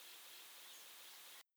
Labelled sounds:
Tree Pipit (Anthus trivialis)
- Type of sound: nocturnal flight call
- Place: Solsonès (near Solsona), Lleida, Catalunya, Spain
- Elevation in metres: 700
- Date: 2020-09-12 07:30